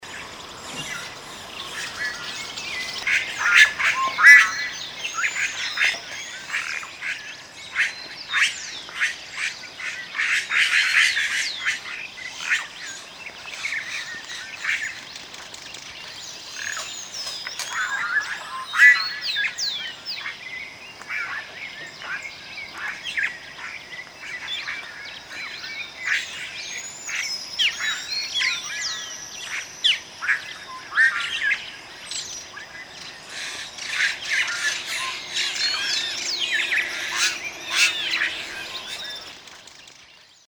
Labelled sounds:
Red-rumped Cacique (Cacicus haemorrhous)
- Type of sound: call, song
- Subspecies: affinis
- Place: PP Urugua-i, Misiones, Argentina
- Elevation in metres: 375
- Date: 2002-11-20 05:43
- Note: Edge of humid forest, near offices of park administration. Several birds